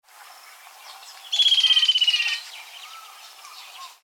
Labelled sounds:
Spectacled Weaver (Ploceus ocularis)
- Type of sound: song
- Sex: male
- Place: Lake Mburo National Park, Kiruhura, Western Region, Uganda
- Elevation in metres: 1300
- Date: 2015-02-23 07:16
- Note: Singing from the top of a bush, female nearby. Habitat: accacia savanna